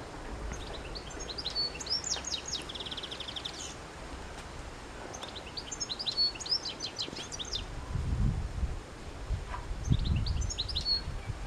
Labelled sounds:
European Goldfinch (Carduelis carduelis)
- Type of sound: song